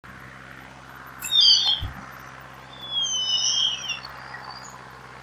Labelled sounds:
Chimango Caracara (Milvago chimango)
- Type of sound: song
- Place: São Francisco de Paula, Brazil
- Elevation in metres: 850
- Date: 2018-03-06 09:52